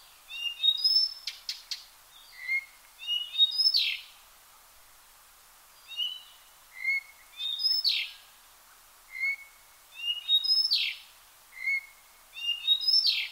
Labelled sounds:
Blyth's Reed Warbler (Acrocephalus dumetorum)